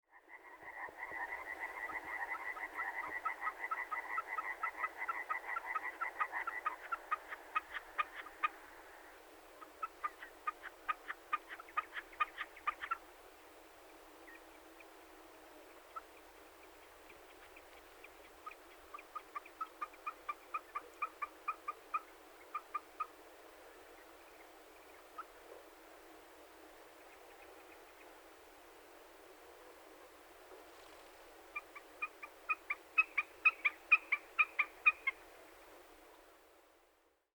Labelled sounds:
Common Snipe (Gallinago gallinago)
- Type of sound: call
- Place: Gmina Szreńsk (near Kobuszyn), mławski, mazowieckie, Poland
- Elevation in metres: 110
- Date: 2015-05-04 22:00